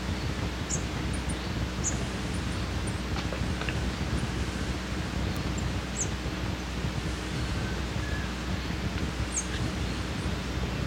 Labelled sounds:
Blue-capped Tanager (Sporathraupis cyanocephala)
- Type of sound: song